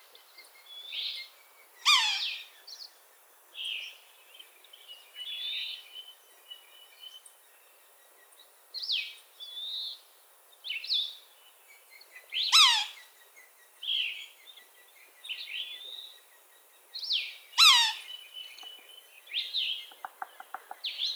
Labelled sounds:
Red-naped Sapsucker (Sphyrapicus nuchalis)
- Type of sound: alarm call